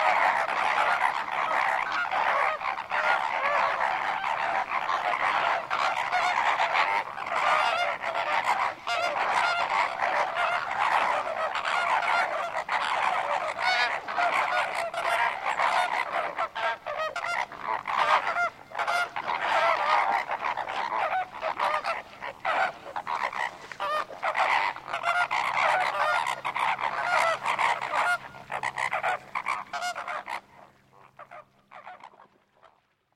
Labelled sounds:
Greater Flamingo (Phoenicopterus roseus)
- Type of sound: call